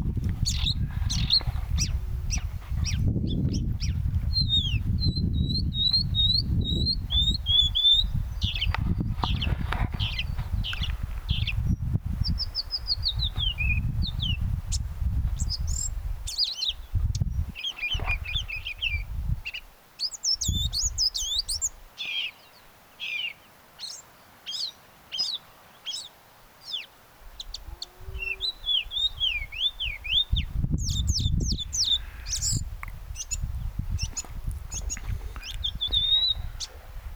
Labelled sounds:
Kalahari Scrub Robin (Cercotrichas paena)